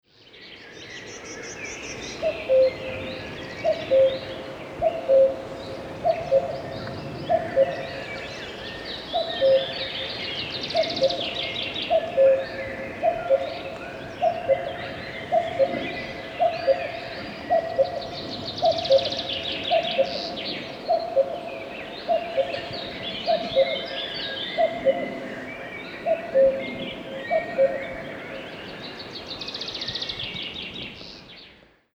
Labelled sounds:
Common Cuckoo (Cuculus canorus)
- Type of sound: aberrant, song
- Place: Naturpark Stromberg-Heuchelberg, Baden-Württemberg, Germany
- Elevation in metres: 280
- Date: 2015-05-26
- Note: Certainly same bird as XC244130. Mixed forest, early evening. Aberrant songs in Naturpark Stromberg / Heuchelberg